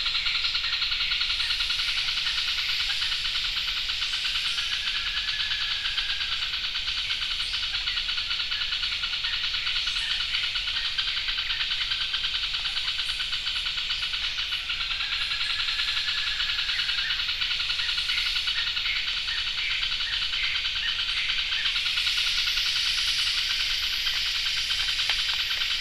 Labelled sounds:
Bamboo Foliage-gleaner (Anabazenops dorsalis)
- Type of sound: rattle